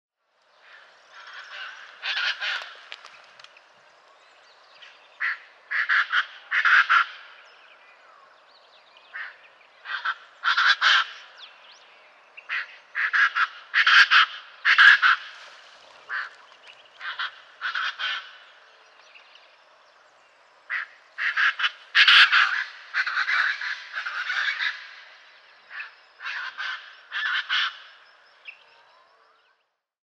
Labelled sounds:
Chaco Chachalaca (Ortalis canicollis)
- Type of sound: song
- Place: Taco Pozo, Chaco, Argentina
- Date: 2013-10-22 08:00